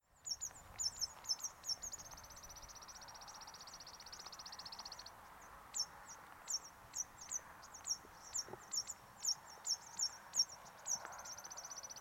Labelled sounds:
Arabian Babbler (Argya squamiceps)
- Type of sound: alarm call, call
- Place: Al Qudra Lake, United Arab Emirates
- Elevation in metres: 70
- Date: 2019-12-03 08:30
- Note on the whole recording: Small group calling in trees in dunes, agitated by passing Shikra that temporarily perched nearby before flying off